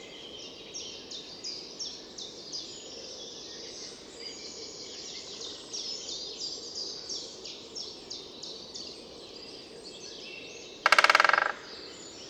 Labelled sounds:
Great Spotted Woodpecker (Dendrocopos major)
- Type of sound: drumming